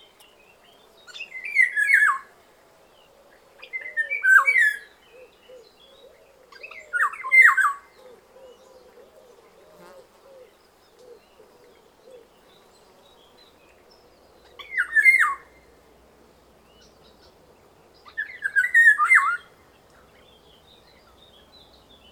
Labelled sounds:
Eurasian Golden Oriole (Oriolus oriolus)